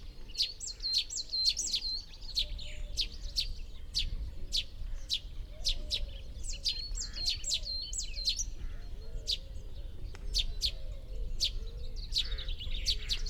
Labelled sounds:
Coal Tit (Periparus ater)
- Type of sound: call